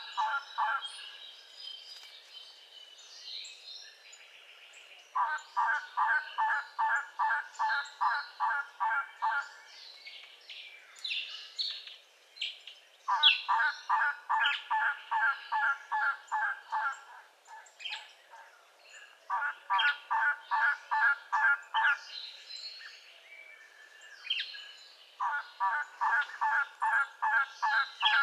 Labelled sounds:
Elegant Trogon (Trogon elegans)
- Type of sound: song